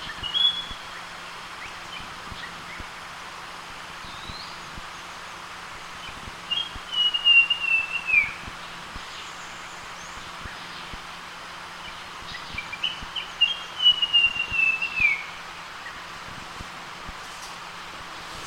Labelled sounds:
Northern Fantail (Rhipidura rufiventris)